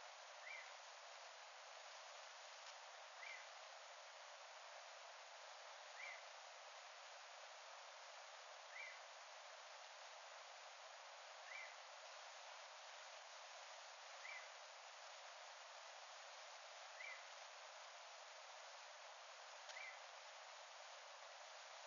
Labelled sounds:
Hooded Tinamou (Nothocercus nigrocapillus)
- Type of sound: song